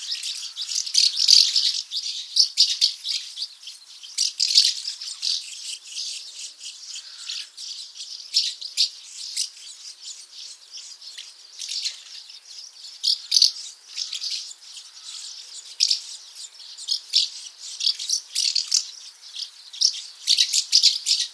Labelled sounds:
Common House Martin (Delichon urbicum)